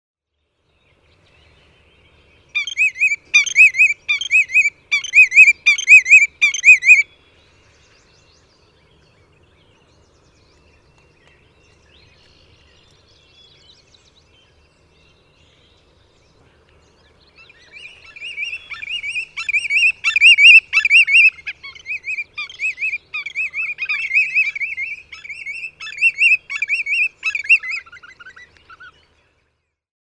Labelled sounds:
Willet (Tringa semipalmata)
- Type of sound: Song
- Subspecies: semipalmata
- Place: Barn Island Wildlife Management Area, New London Co., Connecticut, United States
- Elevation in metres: 3
- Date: 2010-05-08 9:20